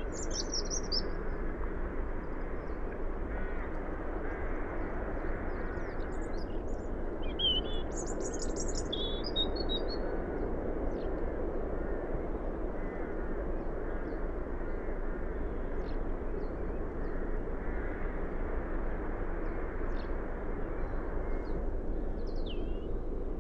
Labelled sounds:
European Robin (Erithacus rubecula)